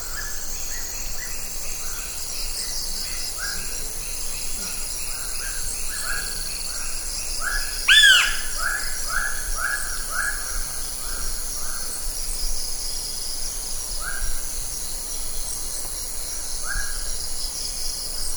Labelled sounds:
Blue-winged Pitta (Pitta moluccensis)
- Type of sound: call